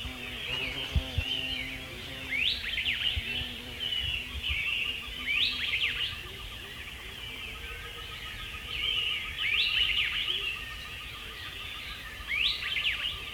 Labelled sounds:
Streaked Flycatcher (Myiodynastes maculatus)
- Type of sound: dawn song